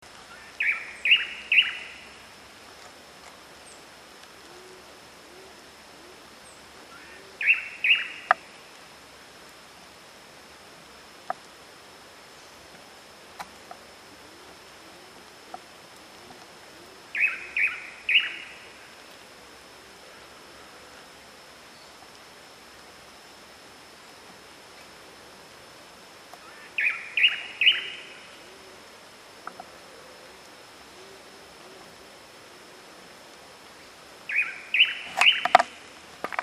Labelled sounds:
Blue Manakin (Chiroxiphia caudata)
- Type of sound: song
- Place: Borebi, São Paulo, Brazil
- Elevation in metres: 700
- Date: 2013-08-01 08:30